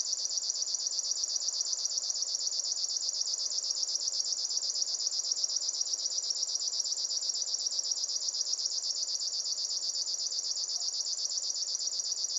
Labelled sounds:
River Warbler (Locustella fluviatilis)
- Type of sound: song